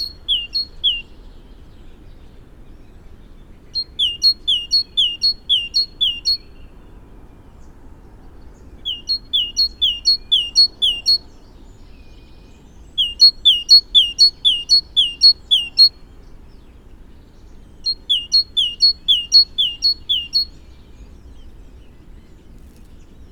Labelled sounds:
Great Tit (Parus major)
- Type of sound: song